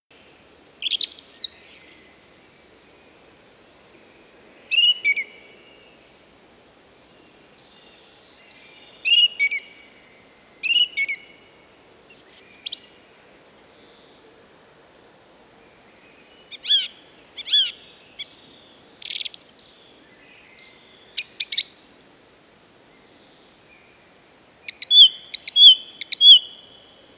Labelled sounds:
Song Thrush (Turdus philomelos)
- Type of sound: song
- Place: Landkreis Vorpommern-Greifswald (near Wackerow), Mecklenburg-Vorpommern, Germany
- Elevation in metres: 10
- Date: 2021-03-25 16:00